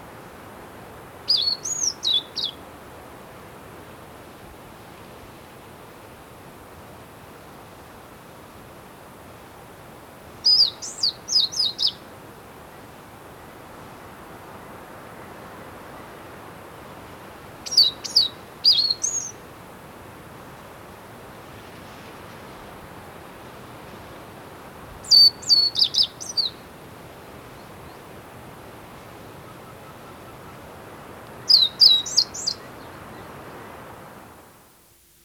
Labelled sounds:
Pale-naped Brushfinch (Atlapetes pallidinucha)
- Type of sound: song